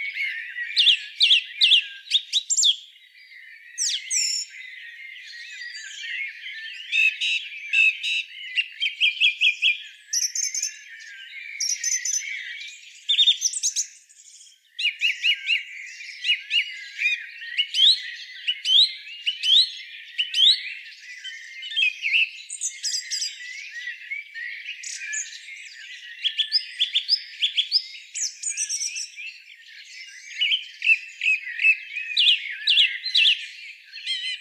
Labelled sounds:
Song Thrush (Turdus philomelos)
- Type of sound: song